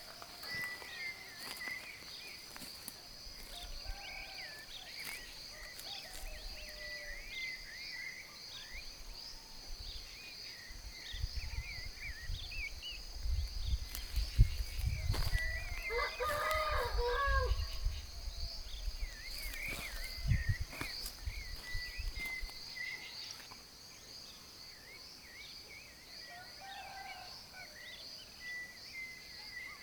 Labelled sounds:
Pheasant Cuckoo (Dromococcyx phasianellus)
- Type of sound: song
- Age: adult
- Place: Porto Franco, Maranhão Ecopousada Brasil, Brazil
- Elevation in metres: 280
- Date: 2022-12-02 5:18
- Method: in the hand